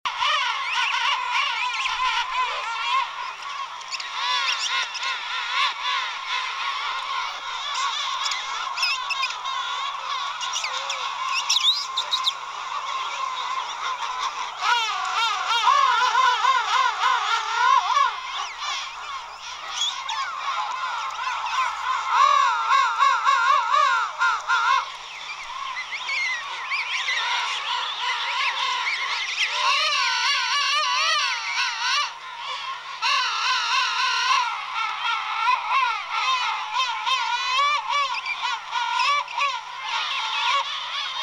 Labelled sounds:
King Penguin (Aptenodytes patagonicus)
- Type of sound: colony
- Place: Macquarie Island, Australia
- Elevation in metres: 1
- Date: 2000-11-29